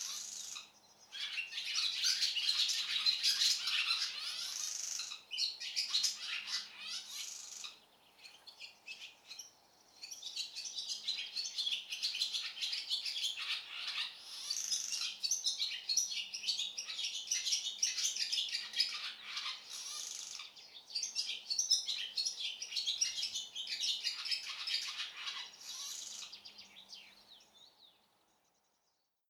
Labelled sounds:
Barn Swallow (Hirundo rustica)